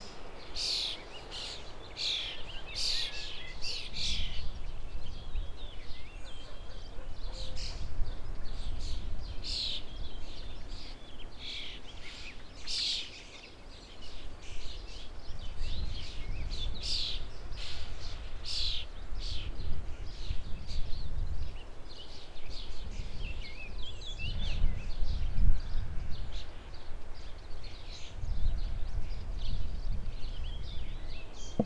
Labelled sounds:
Common Starling (Sturnus vulgaris)
- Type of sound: alarm call, call
- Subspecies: granti
- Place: Paul da Pedreira do Cabo Da Praia, Praia da Vitória, Azores, Portugal
- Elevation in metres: 0
- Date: 2023-07-16 17:26